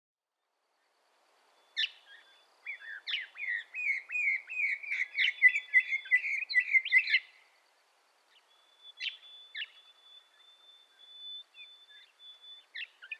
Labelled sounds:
Spiny-cheeked Honeyeater (Acanthagenys rufogularis)
- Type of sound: song
- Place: Stud Creek, Sturt National Park, New South Wales, Australia
- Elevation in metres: 120
- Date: 2020-08-27 17:00